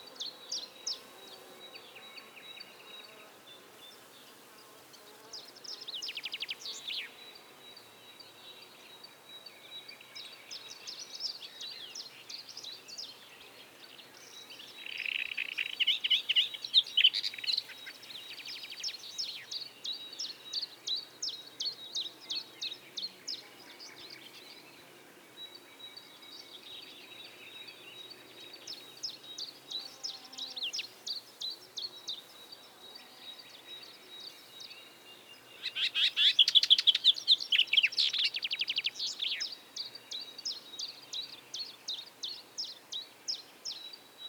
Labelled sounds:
Hume's Whitethroat (Curruca althaea)
- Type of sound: song